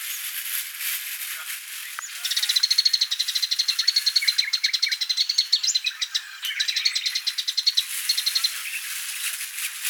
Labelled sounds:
Beautiful Sunbird (Cinnyris pulchellus)
- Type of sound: song
- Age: adult
- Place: Awasa, Sidama, Southern Nations, Nationalities, and People's Region, Ethiopia
- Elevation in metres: 1700
- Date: 2019-10-28 08:15
- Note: Calls from single individual near the lake's shore